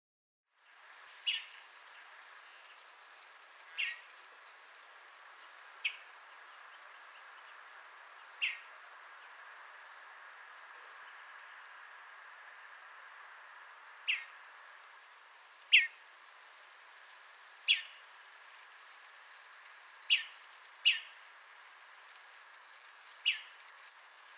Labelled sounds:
Western Bluebird (Sialia mexicana)
- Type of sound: song
- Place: Road 42D, Chiricahua Mountains, Arizona, United States
- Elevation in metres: 2400
- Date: 2013-03-14 13:00